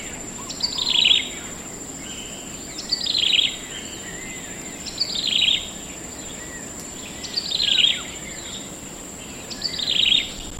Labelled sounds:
Yellow-bellied Prinia (Prinia flaviventris)
- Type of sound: call
- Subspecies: rafflesi
- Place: Kuala Selangor, Selangor, Malaysia
- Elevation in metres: 20
- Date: 2014-07-24 09:30